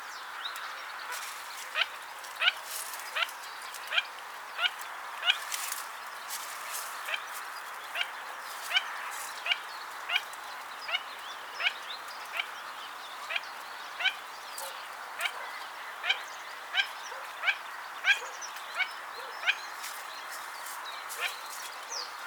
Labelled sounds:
Eurasian Teal (Anas crecca)
- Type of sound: alarm call
- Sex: female
- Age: adult
- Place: Arrondissement de Nîmes (near Vauvert), Gard, Occitanie, France
- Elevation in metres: 0
- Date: 2024-02-21 08:10